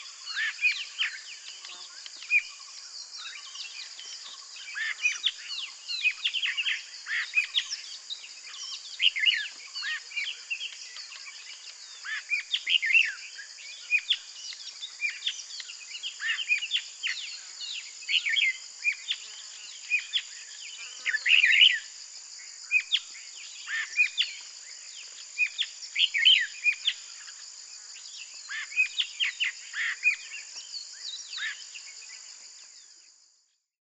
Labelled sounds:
Rufous-necked Laughingthrush (Pterorhinus ruficollis)
- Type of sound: song